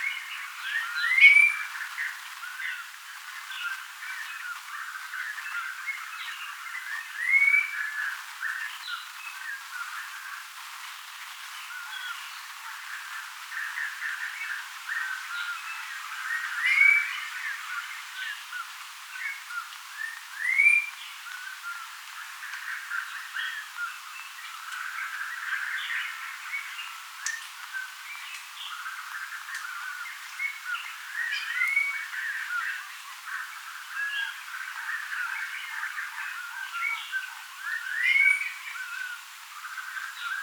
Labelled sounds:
Tanzanian Illadopsis (Illadopsis distans)
- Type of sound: song